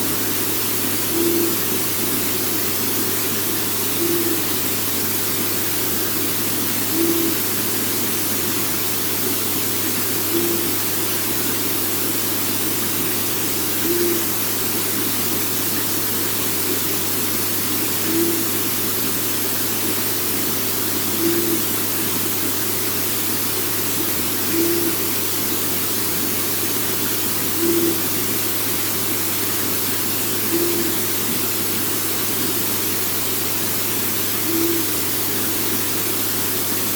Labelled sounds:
Long-eared Owl (Asio otus)
- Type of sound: song